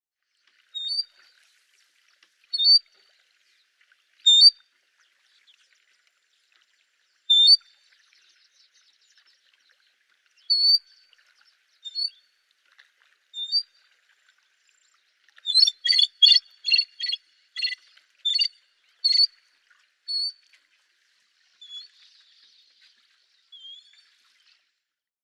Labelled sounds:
Great Stone-curlew (Esacus recurvirostris)
- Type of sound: call
- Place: Ranganathittu Bird Sanctuary, Mysore, Mandya County, Karnataka, India
- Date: 2017-04-19 17:30